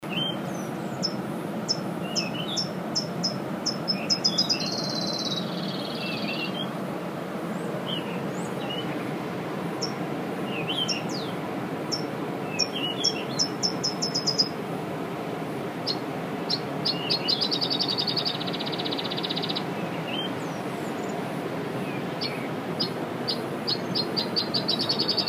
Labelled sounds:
Knysna Warbler (Bradypterus sylvaticus)
- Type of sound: song
- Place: Port Alfred (near Cannon Rocks), Western District, Eastern Cape, South Africa
- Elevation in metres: 20
- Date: 2014-09-21 06:30